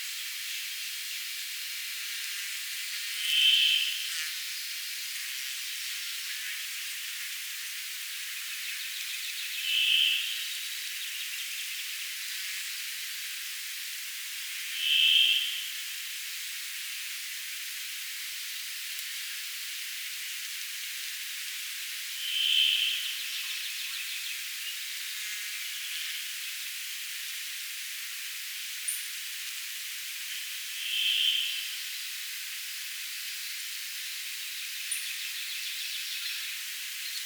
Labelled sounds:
Brambling (Fringilla montifringilla)
- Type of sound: call